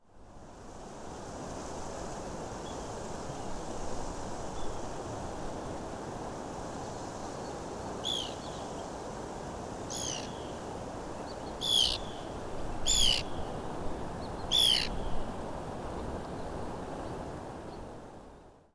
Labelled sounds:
Arctic Tern (Sterna paradisaea)
- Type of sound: call, flight call
- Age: adult
- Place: Hällögern; Västerbotten, Sweden
- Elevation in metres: 10
- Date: 2022-07-26 04:30